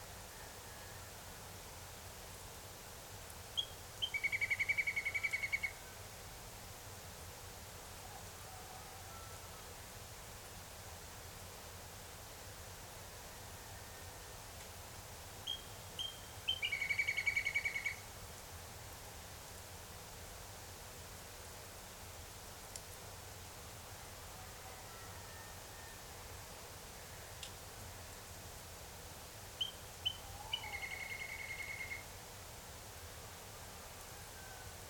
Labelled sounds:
Little Grebe (Tachybaptus ruficollis)
- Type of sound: nocturnal flight call
- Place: La Roche-Derrien, Côtes-d'Armor, Bretagne, France
- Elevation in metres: 10
- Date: 2020-06-17 00:30